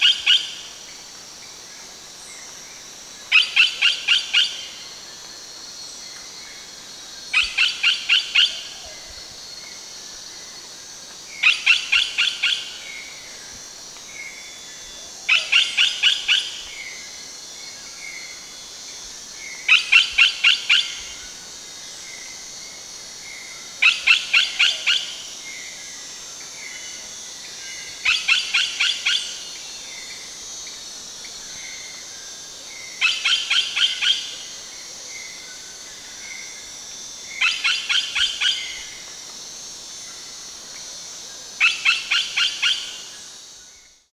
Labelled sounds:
Dusky Parrot (Pionus fuscus)
- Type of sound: call